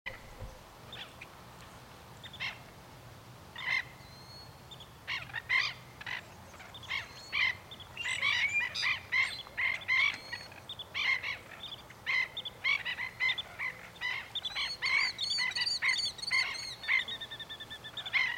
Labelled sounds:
Black-necked Stilt (Himantopus mexicanus)
- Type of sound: call
- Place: Veterans Oasis Park (near Chandler), Maricopa County, Arizona, United States
- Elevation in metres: 380
- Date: 2019-07-17 17:30